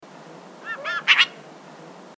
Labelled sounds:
Canada Jay (Perisoreus canadensis)
- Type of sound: call
- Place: Bear Lake (near Estes Park), Larimer County, Colorado, United States
- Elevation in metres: 2900
- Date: 2017-01-02 12:55